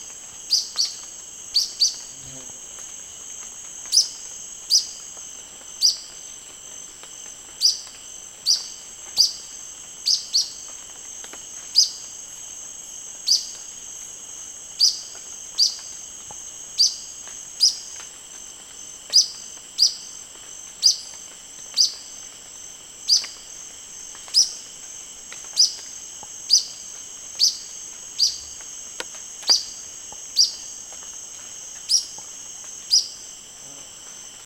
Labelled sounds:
Spot-backed Antbird (Hylophylax naevius)
- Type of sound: call